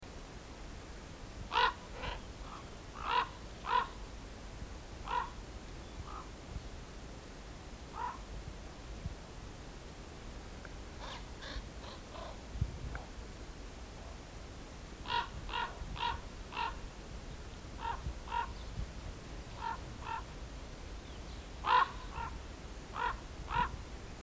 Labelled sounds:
Northern Raven (Corvus corax)
- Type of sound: call
- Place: Shetland, United Kingdom
- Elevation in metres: 10
- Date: 2009-08-03